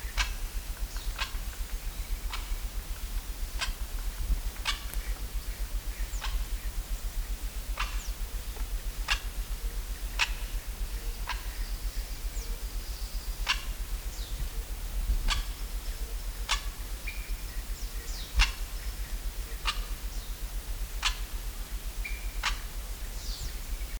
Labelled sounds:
Crested Oropendola (Psarocolius decumanus)
- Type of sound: call